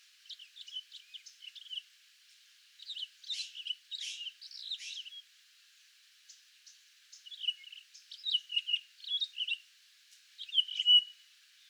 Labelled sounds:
Townsend's Solitaire (Myadestes townsendi)
- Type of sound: song